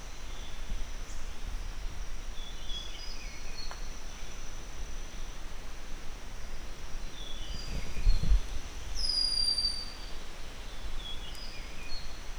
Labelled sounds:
Malayan Whistling Thrush (Myophonus robinsoni)
- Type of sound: call